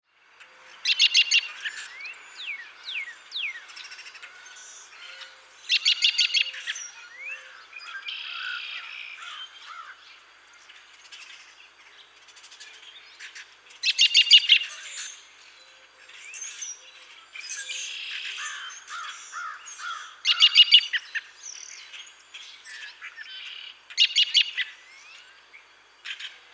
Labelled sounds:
American Robin (Turdus migratorius)
- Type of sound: call
- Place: Sioux Center, Sioux, Iowa, United States
- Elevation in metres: 440
- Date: 2013-04-20 06:38
- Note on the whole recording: Calls while perched on a fence in a residential yard around dawn. Recorded with homemade parabolic reflector and Olympus LS-10S. Filtered background noise below 1kHz